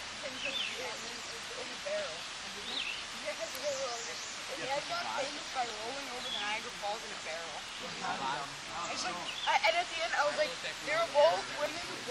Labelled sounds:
Yellow-throated Vireo (Vireo flavifrons)
- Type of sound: song